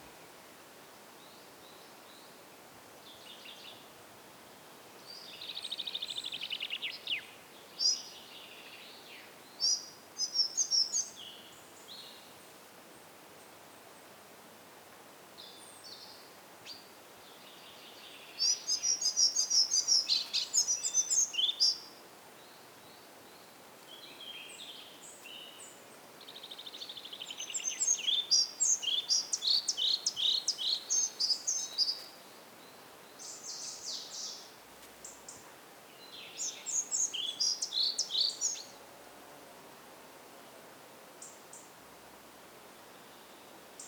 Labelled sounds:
Semicollared Flycatcher (Ficedula semitorquata)